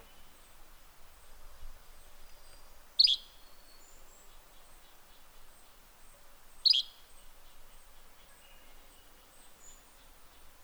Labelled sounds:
Yellow-bellied Flycatcher (Empidonax flaviventris)
- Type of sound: song